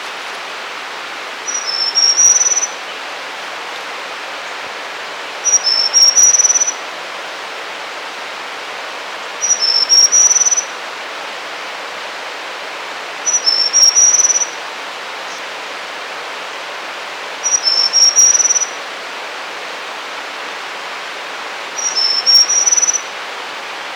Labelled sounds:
Pygmy Flycatcher (Ficedula hodgsoni)
- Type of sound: song
- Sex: male
- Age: adult
- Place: Cameron Highlands (near Tanah Rata), Pahang, Malaysia
- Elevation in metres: 1500
- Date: 1983-01-17 17:30
- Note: In middle storey of montane forest near Robinson Falls